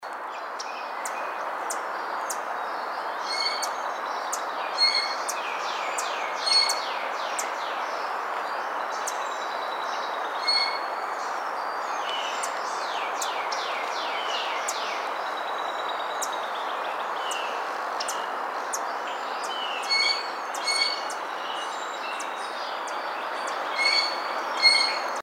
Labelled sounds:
Calliope Hummingbird (Selasphorus calliope)
- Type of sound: call
- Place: Baton Rouge, East B. R. Parish, LA, United States
- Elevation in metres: 10
- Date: 2012-01-27 07:55
- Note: Natural calls from a bird (probably the same one as in XC93092, but now showing some red feathers in gorget, suggesting that it is a first-year male) foraging at feeder